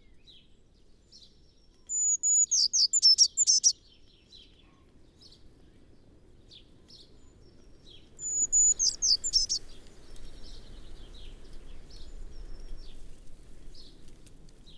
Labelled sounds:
Eurasian Blue Tit (Cyanistes caeruleus)